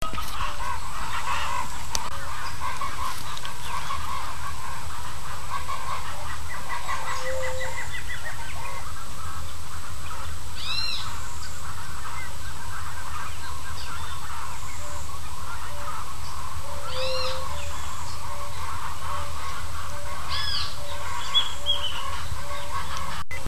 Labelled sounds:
Chestnut-winged Chachalaca (Ortalis garrula)
- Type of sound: dawn song
- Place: La Tapia, San Bernado, Pelaya, Cesar, 08°42’N 73°47’W, Colombia
- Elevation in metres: 80